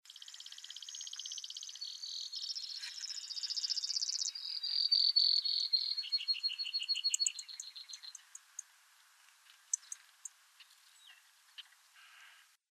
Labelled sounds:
Brewer's Sparrow (Spizella breweri)
- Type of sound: call, song
- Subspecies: breweri
- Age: adult
- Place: Eureka, Eureka County, Nevada, United States
- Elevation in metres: 1900
- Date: 2018-06-07 09:01
- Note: one bird singing one song, with another bird giving a few calls at end